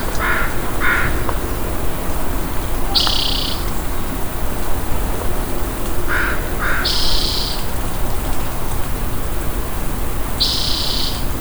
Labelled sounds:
Spotted Towhee (Pipilo maculatus)
- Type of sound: song